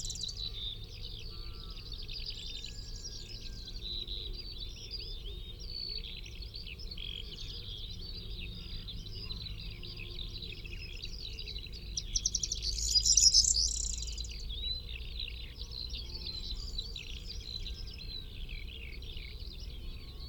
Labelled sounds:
Corn Bunting (Emberiza calandra)
- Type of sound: song